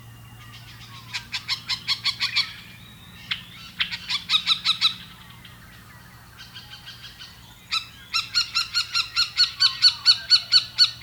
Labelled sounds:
Purple-gaped Honeyeater (Lichenostomus cratitius)